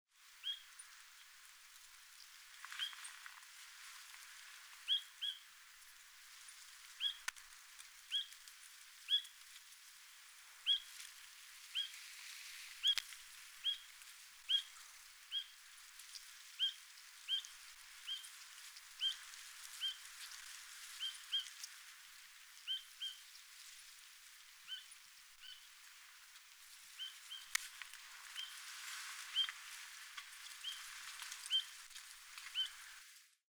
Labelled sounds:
Unicolored Tapaculo (Scytalopus unicolor)
- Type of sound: call
- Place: Bosque Paja Blanca, Chota, Cajamarca, Peru
- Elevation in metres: 3200
- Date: 2008-08-09 14:32
- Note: first encountered on this place by Dan Lane and Fernando Angulo in 2007. This is around 3200m in paja/paramo above the forest. Fog and heavy winds on this day. Filtered to reduce impact of wind noise